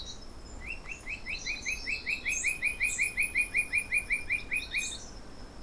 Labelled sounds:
Planalto Woodcreeper (Dendrocolaptes platyrostris)
- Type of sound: song
- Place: Botucatu, São Paulo, Brazil
- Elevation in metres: 850
- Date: 2018-11-21 10:00